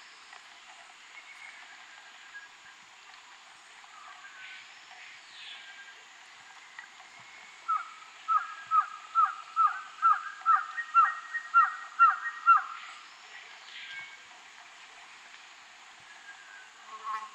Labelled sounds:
Green-backed Trogon (Trogon viridis)
- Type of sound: song